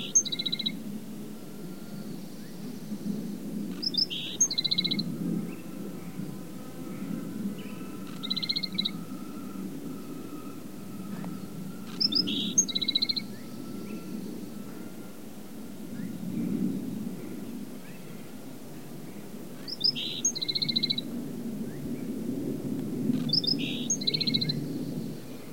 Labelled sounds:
Black-throated Sparrow (Amphispiza bilineata)
- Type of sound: song